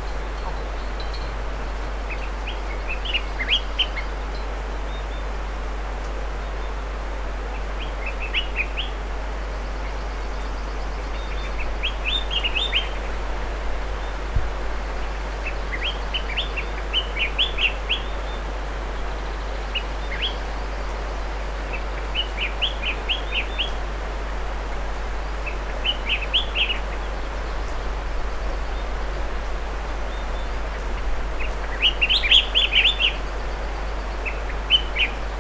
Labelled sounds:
Collared Finchbill (Spizixos semitorques)
- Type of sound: song